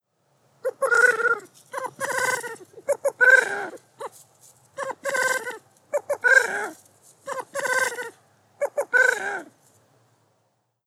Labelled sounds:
Black Grouse (Lyrurus tetrix)
- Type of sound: song
- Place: Kåddis, Umeå, Västerbottens län, Sweden
- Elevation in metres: 60
- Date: 2022-11-01 07:00